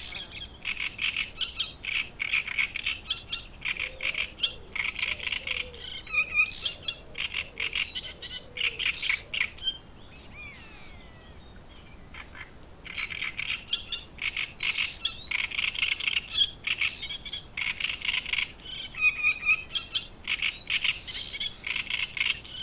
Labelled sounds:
Great Reed Warbler (Acrocephalus arundinaceus)
- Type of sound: song